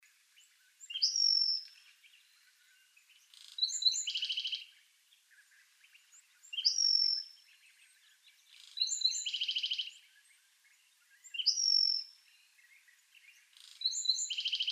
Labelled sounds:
Black-throated Sparrow (Amphispiza bilineata)
- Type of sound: dawn song
- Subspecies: deserticola
- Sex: male
- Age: adult
- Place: Twin Peaks Campground, Organ Pipe Cactus N.M., Pima County, Arizona, United States
- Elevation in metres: 500
- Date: 2019-02-27 06:54
- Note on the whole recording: singing from an exposed perch on top of a 4 m Desert Ironwood; switches song types after 1:30